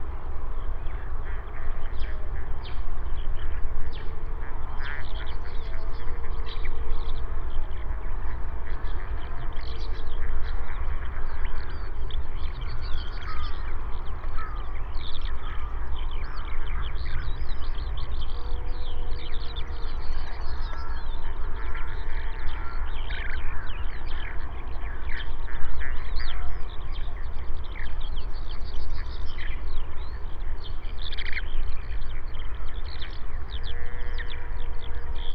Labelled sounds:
Great Bustard (Otis tarda)
- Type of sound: call
- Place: Jerichower Land (near Möckern), Sachsen-Anhalt, Germany
- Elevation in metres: 100
- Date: 2019-02-26 09:00